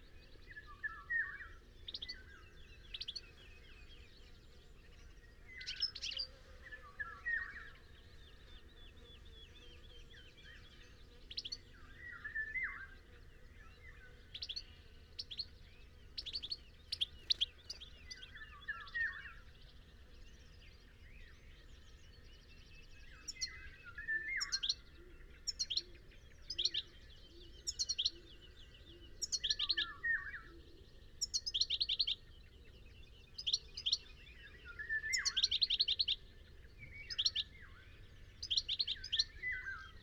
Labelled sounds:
European Goldfinch (Carduelis carduelis)
- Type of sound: song